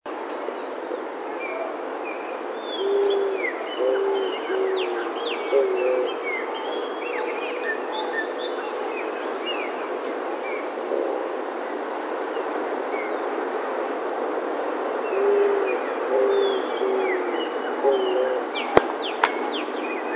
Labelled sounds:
Eared Dove (Zenaida auriculata)
- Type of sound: song
- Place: Viru Viru International Airport, Andrés Ibáñez Province, Santa Cruz, Bolivia
- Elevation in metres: 380
- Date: 2012-09-04 08:00
- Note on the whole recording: Natural song from a bird perched about 3m up in small tree in parking lot of airport